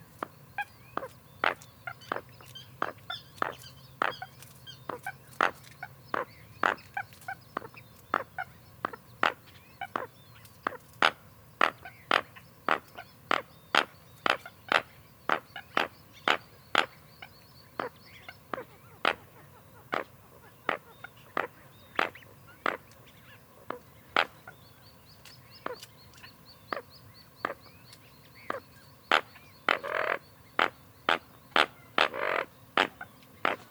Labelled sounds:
American Coot (Fulica americana)
- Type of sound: call